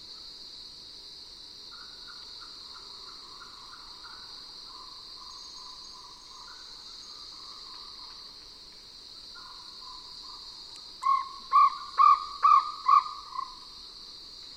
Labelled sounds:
Jungle Owlet (Glaucidium radiatum)
- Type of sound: call